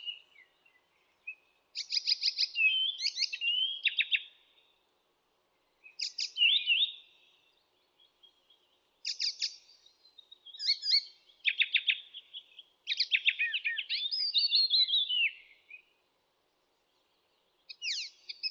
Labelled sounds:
Icterine Warbler (Hippolais icterina)
- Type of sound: song